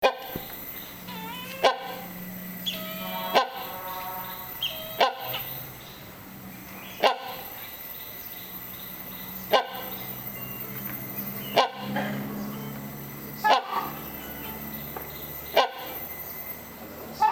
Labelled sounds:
Great Hornbill (Buceros bicornis)
- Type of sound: call
- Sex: male
- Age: adult
- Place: Mingaladon Township (near Yangon), Yangon (North), Yangon Region, Myanmar
- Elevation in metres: 30
- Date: 2022-07-06 08:00